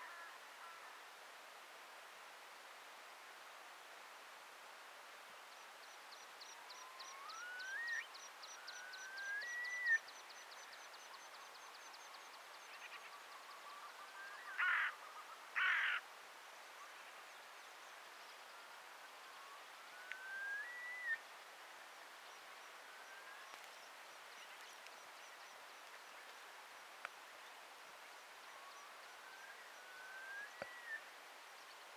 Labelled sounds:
Himalayan Snowcock (Tetraogallus himalayensis)
- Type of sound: song